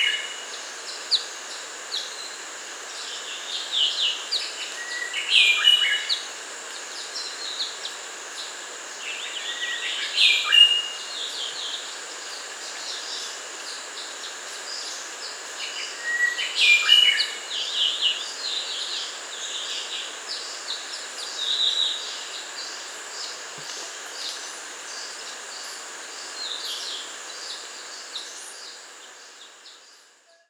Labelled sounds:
Black-headed Parrotbill (Psittiparus margaritae)